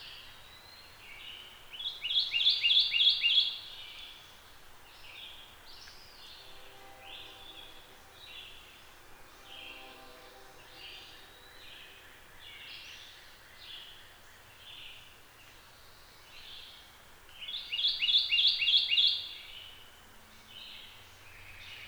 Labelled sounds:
Kentucky Warbler (Geothlypis formosa)
- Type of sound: song